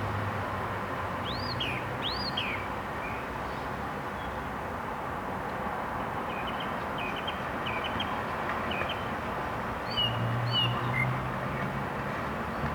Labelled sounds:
Song Thrush (Turdus philomelos)
- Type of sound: song